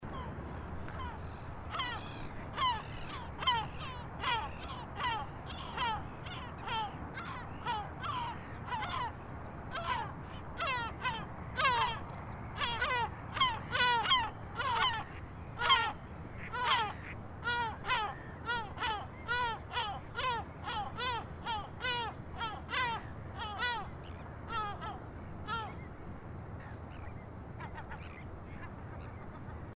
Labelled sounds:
Yellow-legged Gull (Larus michahellis)
- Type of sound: flight call
- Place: La Tancada, Delta de l'Ebre, Catalunya, Spain
- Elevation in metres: 0
- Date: 2010-03-29 8:11